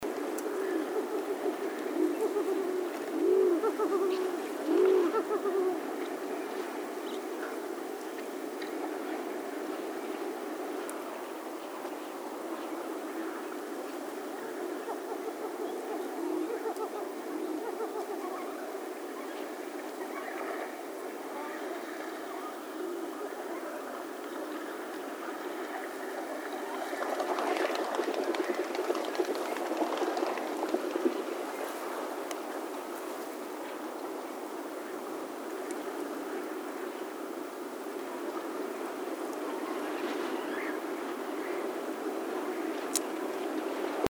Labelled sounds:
Giant Coot (Fulica gigantea)
- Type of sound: call
- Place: Laguna Conococha, Ancash, Peru
- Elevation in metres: 4000
- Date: 2012-06-03 15:30
- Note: Natural calls (varius) from several birds near nests on this high elevation lake. Vocalizing birds not seen, but presumed adults. Low bass filter for wind, but still some sound remains on cut